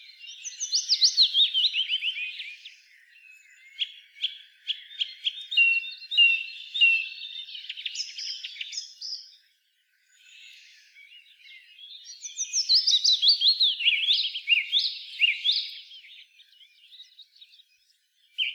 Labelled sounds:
Willow Warbler (Phylloscopus trochilus)
- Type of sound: song
- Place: Les Terrettes, Thoiry, Ain, France
- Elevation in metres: 440
- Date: 2015-05-10 10:00
- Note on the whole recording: Warbler song sometimes drowned-out by the Thrush's song